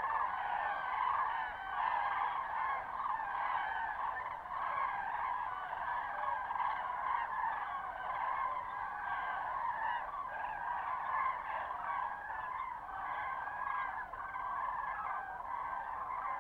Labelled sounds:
Common Crane (Grus grus)
- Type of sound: flight call